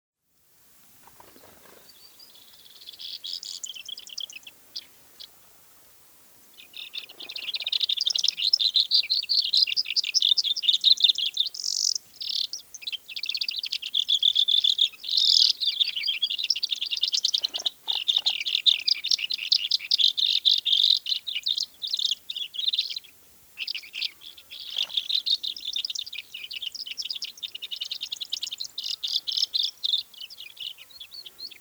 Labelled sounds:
Brewer's Sparrow (Spizella breweri)
- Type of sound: song
- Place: Chino Canyon access, Pima County, Arizona, United States
- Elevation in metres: 1100
- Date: 2022-02-08 12:50